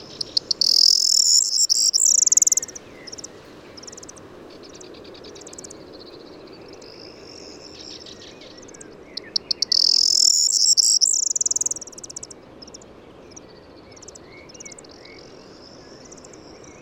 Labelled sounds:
Corn Bunting (Emberiza calandra)
- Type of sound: song